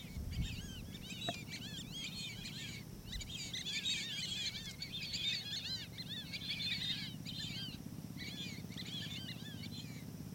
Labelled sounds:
Fulvous Whistling Duck (Dendrocygna bicolor)
- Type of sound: flight call
- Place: Tijucas, Santa Catarina, Brazil
- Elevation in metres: 0
- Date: 2018-05-08 08:30
- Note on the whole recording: Flock of 45 individuals, Flight call